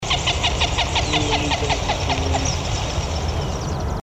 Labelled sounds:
Spot-flanked Gallinule (Porphyriops melanops)
- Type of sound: song
- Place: humedal jaboque, bogota, Colombia
- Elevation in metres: 2500
- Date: 2011-10-16 08:00